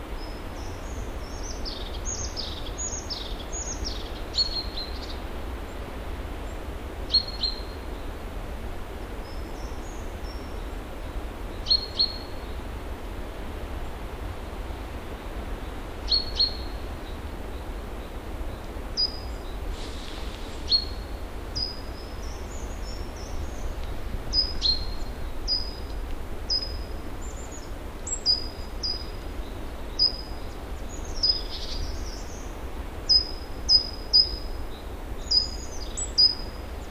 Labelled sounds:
European Crested Tit (Lophophanes cristatus)
- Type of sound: song